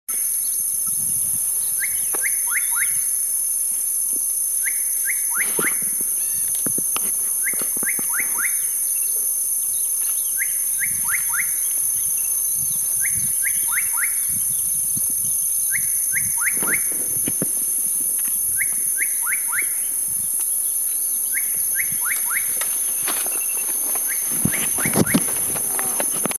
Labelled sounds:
Doherty's Bushshrike (Telophorus dohertyi)
- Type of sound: song
- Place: Rubanda, Kanungu, Western Region, Uganda
- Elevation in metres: 2200
- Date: 2015-07-14 09:46